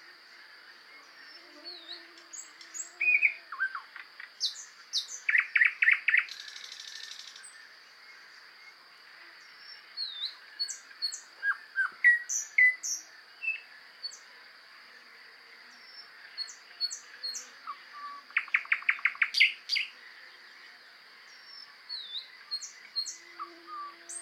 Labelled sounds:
Thrush Nightingale (Luscinia luscinia)
- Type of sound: song